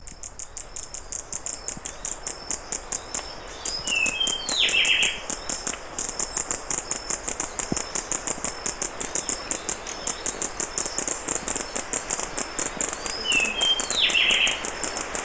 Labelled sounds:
Violet-chested Hummingbird (Sternoclyta cyanopectus)
- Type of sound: call
- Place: Yacambu NP, Lara, Venezuela
- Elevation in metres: 1300
- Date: 1996-07-05 09:30
- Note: ID certainty 80%. (Archiv. tape 45 side B track 36 seq. A)